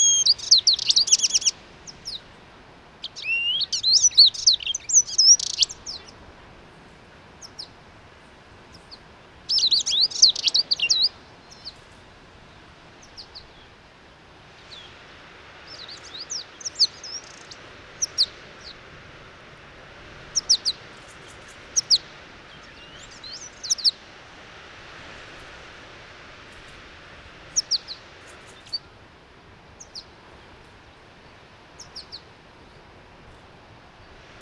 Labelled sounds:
Cape Siskin (Crithagra totta)
- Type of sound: song
- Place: Cape Point, Cape Town, Western Cape, South Africa
- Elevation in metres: 120
- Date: 2015-10-05 09:30
- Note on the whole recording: songs from the male of a pair of birds moving through dense and tall fynbos on rocky terrain along the edge of tall cliffs over the ocean